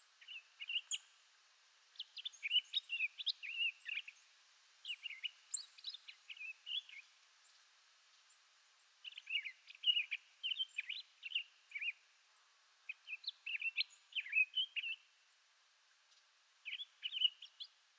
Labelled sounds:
Townsend's Solitaire (Myadestes townsendi)